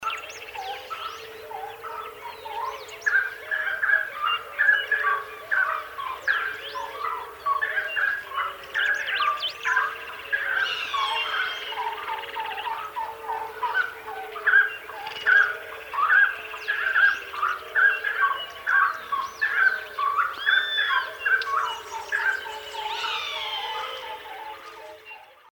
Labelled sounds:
Grey-cowled Wood Rail (Aramides cajaneus)
- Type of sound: duet, song
- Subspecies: cajaneus
- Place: Barra do Quaraí, Brazil
- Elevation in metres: 50
- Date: 2004-08-27 07:48
- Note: Fazenda Santo ångelo. Espinilho parkland. Part of duet